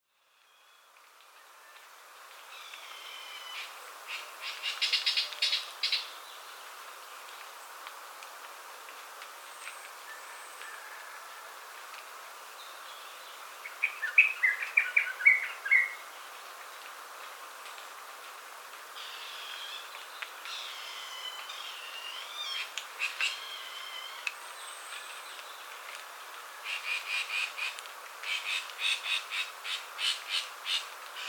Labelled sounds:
Red-throated Ant Tanager (Habia fuscicauda)
- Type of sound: call, song
- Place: Xalapa Enríquez, Xalapa, Veracruz, Mexico
- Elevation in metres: 1400
- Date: 2009-04-06 08:00